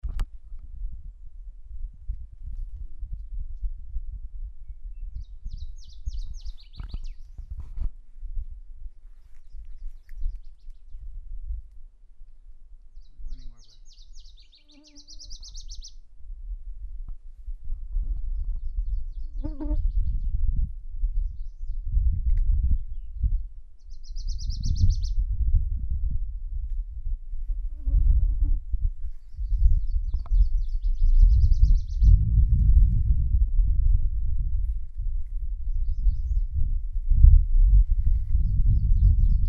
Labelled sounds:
Mourning Warbler (Geothlypis philadelphia)
- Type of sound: song
- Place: Western Brook Pond, NL, Canada
- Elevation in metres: 30
- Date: 2015-06-22 12:00
- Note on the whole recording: An diverse assortment of warblers in one recording at Western Brook Pond, Gros Morne NP, in the elfin forest along the western edge of the pond. Remarkably, this seems to be the first recording of Mourning Warbler from the island of Newfoundland in the xeno-canto archive